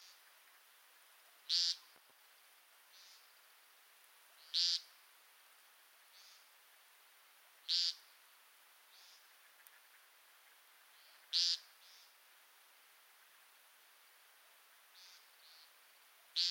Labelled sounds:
American Woodcock (Scolopax minor)
- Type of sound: call, mating display
- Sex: male
- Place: Newton Hills SP, Lincoln Co., South Dakota, United States
- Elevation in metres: 400
- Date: 2016-03-28 20:30
- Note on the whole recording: Recording of several American Woodcock, one at close range, during mating display at Newton Hills State Park Horse Camp. Habitat was a large clearing with low sumac and grass and interspersed cedar surrounded in much taller, thicker deciduous forest with nearby creek. Recording began after dark at 8:26 PM. Primary bird was on ground 15-20 feet away, observed in this spot through the sumac before dark, located via its "peent" call. Bird would jerk head back with bill open wide during "peent" call. After several "peent" calls, birds would fly high into air making whistling sound with wings on ascent, chirping sound upon descent, returning to or very near location from which they took flight. Several silhouettes observed in air